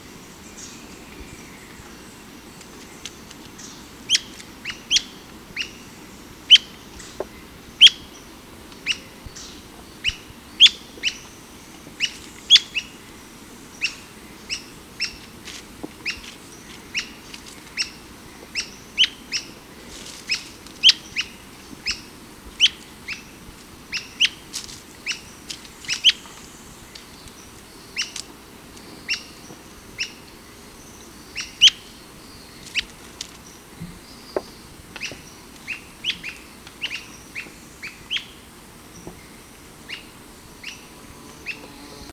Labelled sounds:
Ferruginous Antbird (Drymophila ferruginea)
- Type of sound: call